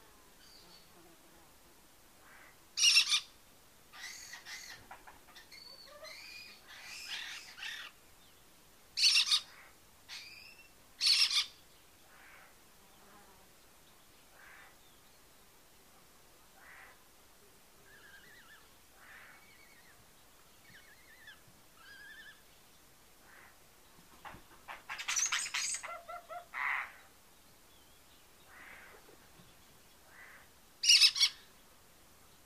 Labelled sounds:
Lesser Kestrel (Falco naumanni)